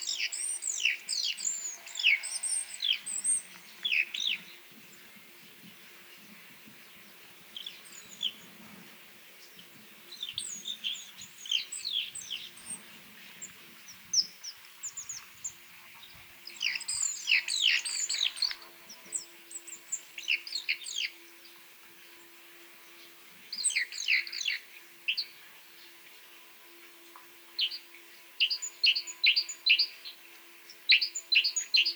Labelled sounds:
Great Tit (Parus major)